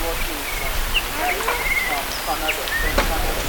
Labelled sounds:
Brown Trembler (Cinclocerthia ruficauda)
- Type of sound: song
- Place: West of Des Barra, St. Lucia, St Lucia
- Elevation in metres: 150
- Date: 1994-04-25
- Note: This is possibly Brown Trembler, subspecies unknown, in arid scrub, though opinions vary on whether this species truly occurs on St. Lucia